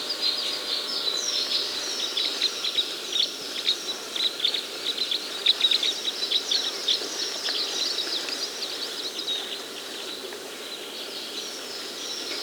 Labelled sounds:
Red Crossbill (Loxia curvirostra)
- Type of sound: flight call
- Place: Road to Teplie Ozera, Irkutsk Oblast, Russian Federation
- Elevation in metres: 480
- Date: 2019-06-20 05:00